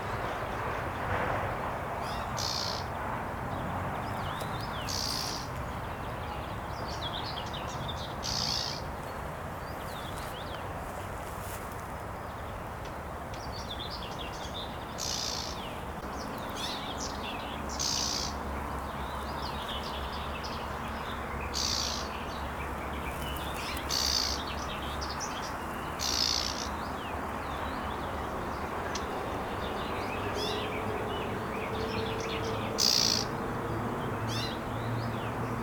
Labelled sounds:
Blyth's Reed Warbler (Acrocephalus dumetorum)
- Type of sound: alarm call